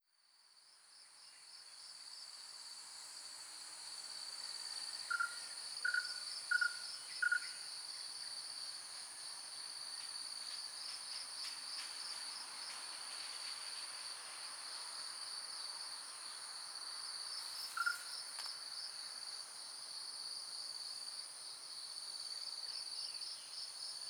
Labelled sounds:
Greater Racket-tailed Drongo (Dicrurus paradiseus)
- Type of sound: call
- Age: adult
- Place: Kuala Tahan, Guesthouse besides the mosque, Jerantut District, Pahang, Malaysia
- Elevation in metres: 80
- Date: 2022-12-20 08:30
- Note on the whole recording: Single bird calling from promient perch on edge of village. Also Asian Fairy Bluebird calling from 0:55; small group landing on small exposed snags from where drongo was vocalising from. Some background traffic noise; high pass filter at 1000Hz/12db applied